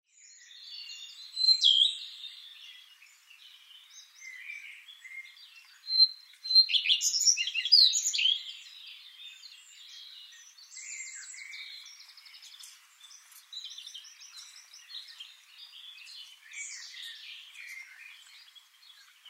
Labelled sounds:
Common Redstart (Phoenicurus phoenicurus)
- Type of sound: song
- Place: Land van Hein eo, Meijendel, Wassenaar, ZH, Netherlands
- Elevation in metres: 5
- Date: 2014-06-13 04:40